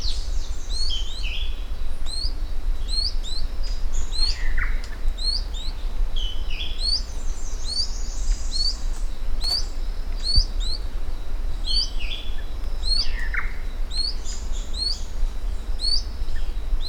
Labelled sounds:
Salvadori's Antwren (Myrmotherula minor)
- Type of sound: song